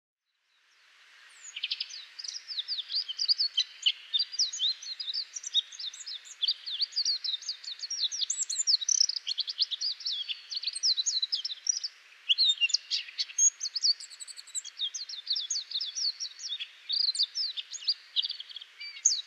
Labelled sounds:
Warbling White-eye (Zosterops japonicus)
- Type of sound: song
- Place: Karuizawa forest, Nagano Prefecture, Japan
- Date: 2015-05-18 10:00